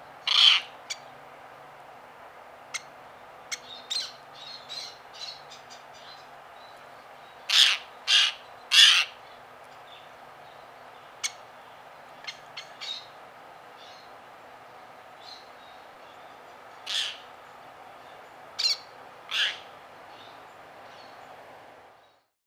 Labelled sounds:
Roseate Tern (Sterna dougallii)
- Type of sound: flight call